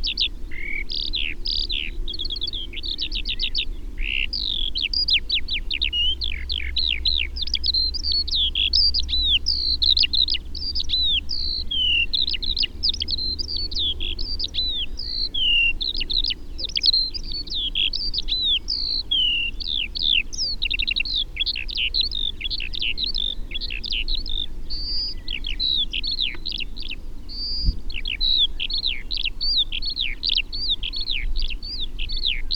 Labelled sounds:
Eurasian Skylark (Alauda arvensis)
- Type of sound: song